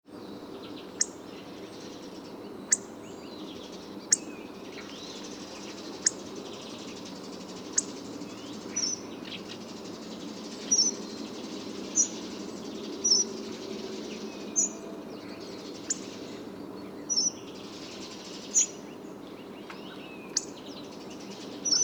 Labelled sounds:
Hawfinch (Coccothraustes coccothraustes)
- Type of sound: call
- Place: Källedalen, Fröstorp, Tibro, Västergötland, Sweden
- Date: 2010-03-25 10:18